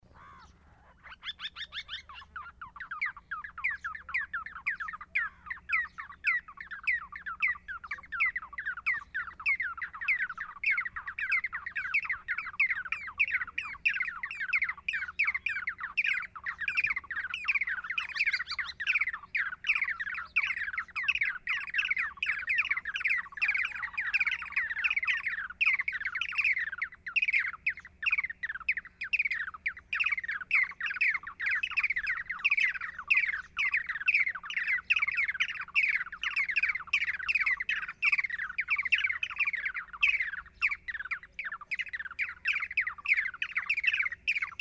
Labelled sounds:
Yellow-breasted Barbet (Trachyphonus margaritatus)
- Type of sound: song
- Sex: female, male
- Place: Douda, Djibouti
- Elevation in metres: 10
- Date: 2015-12-10 07:30
- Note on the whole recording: 2 individuals ( 1 male & 1 female) start to sing. Then, another individual joint them. Duet and chorus usually start by a typical serie of calls "tew, tew, tew, tew". Male can be identified by the black patch on his throat and the song frequency is lower than female song